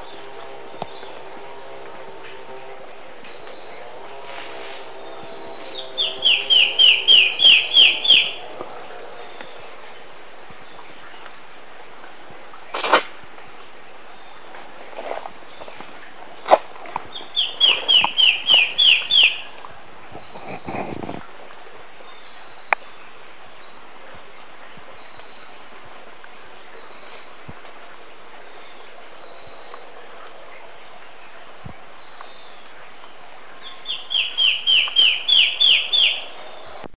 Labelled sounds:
Stub-tailed Antbird (Sipia berlepschi)
- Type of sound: song